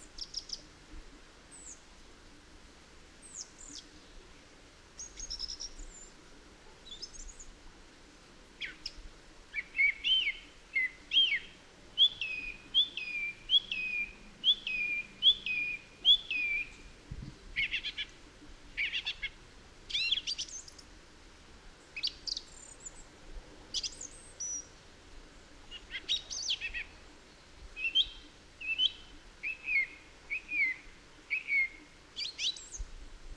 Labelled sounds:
Song Thrush (Turdus philomelos)